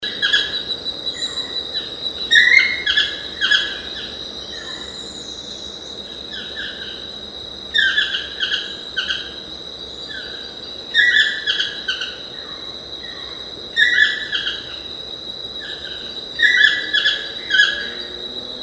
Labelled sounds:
Yellow-throated Toucan (Ramphastos ambiguus)
- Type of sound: song
- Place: Las Cruces Biological Station, San Vito Cotobrus, Puntarenas, Costa Rica
- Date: 2008-12-06 18:04